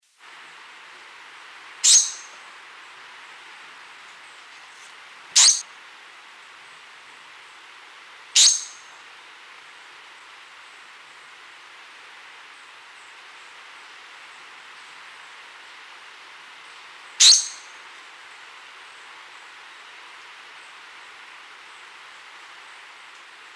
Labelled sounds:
Black-cheeked Gnateater (Conopophaga melanops)
- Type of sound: call
- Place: Ubatuba, SP. Corcovado, Brazil
- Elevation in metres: 20
- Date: 1999-07-26 07:27